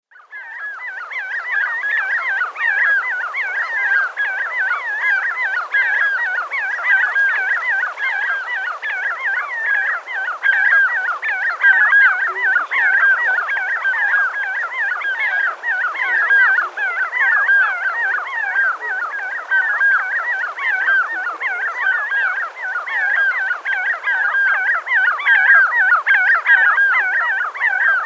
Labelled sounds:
Puna Tinamou (Tinamotis pentlandii)
- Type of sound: song
- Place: Parque Nacional Lauca-Las Cuevas, I Region, Chile
- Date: 2004-11-15